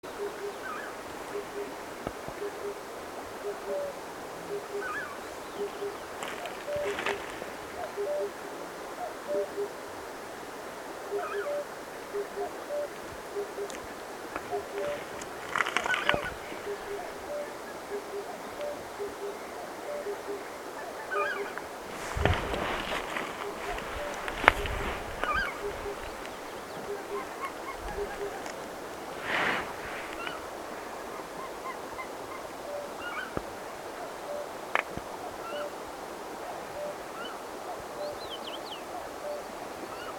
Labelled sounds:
Lesser White-fronted Goose (Anser erythropus)
- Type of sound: flight call
- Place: Momskiy Natsional'nyy Ulus, Sakha Republic, Russian Federation
- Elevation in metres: 440
- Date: 2021-06-10 06:00